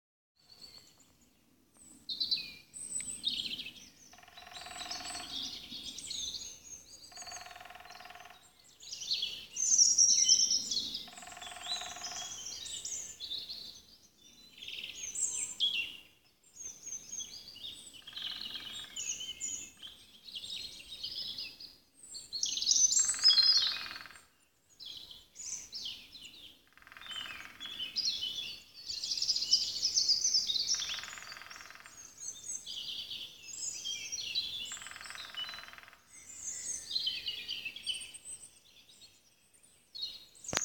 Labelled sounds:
Lesser Spotted Woodpecker (Dryobates minor)
- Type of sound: drumming
- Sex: male
- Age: adult
- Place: Great Britain (near Littledean), Gloucestershire, England, United Kingdom
- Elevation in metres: 150
- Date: 2021-04-11 06:30
- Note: Drumming male in suitable territory